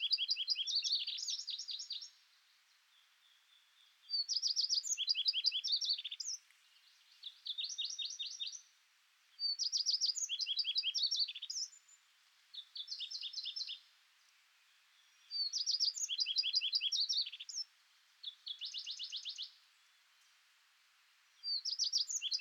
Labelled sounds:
Yellow-throated Bunting (Emberiza elegans)
- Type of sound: song